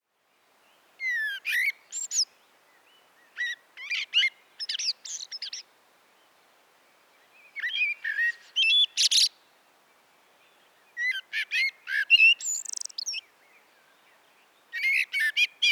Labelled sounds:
Common Blackbird (Turdus merula)
- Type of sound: song
- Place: Tapiku, Põltsamaa, Jõgeva County, Estonia
- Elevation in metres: 90
- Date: 2023-04-11 05:30